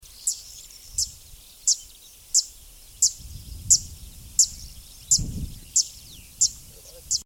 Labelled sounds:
Zitting Cisticola (Cisticola juncidis)
- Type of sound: song
- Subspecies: cisticola
- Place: La Aldea del Obispo, Spain
- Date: 2011-04-28